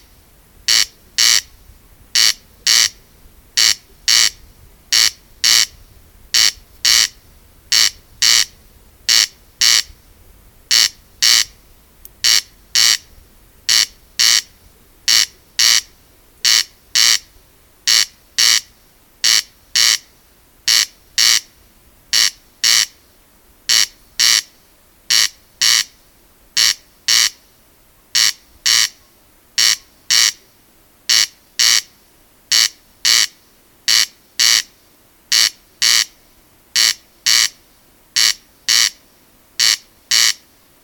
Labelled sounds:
Corn Crake (Crex crex)
- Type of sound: song